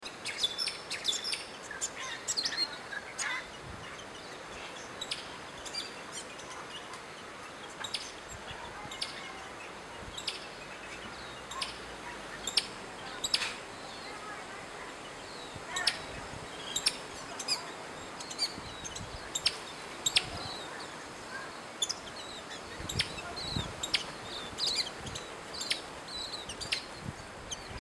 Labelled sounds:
Crescent Honeyeater (Phylidonyris pyrrhopterus)
- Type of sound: call
- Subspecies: pyrrhopterus
- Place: Newhaven, Victoria, Australia
- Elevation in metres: 0
- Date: 2013-01-23 09:00
- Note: A bird calling from trees near a playground